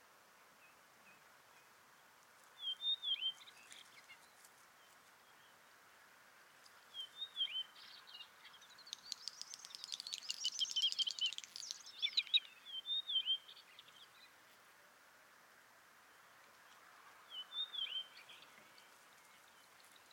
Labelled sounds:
Great Snipe (Gallinago media)
- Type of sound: song